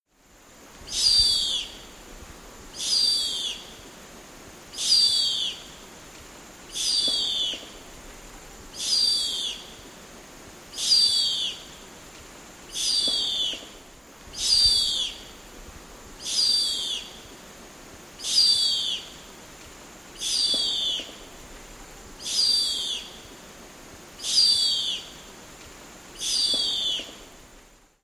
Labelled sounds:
Harpy Eagle (Harpia harpyja)
- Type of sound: begging call, call
- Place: Rio Grande forest reserve, Bolívar, Venezuela
- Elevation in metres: 160
- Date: 2015-02-06 00:00